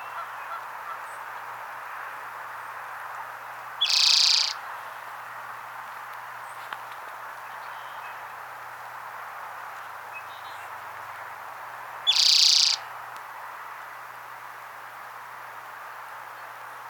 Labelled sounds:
Spotted Towhee (Pipilo maculatus)
- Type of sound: call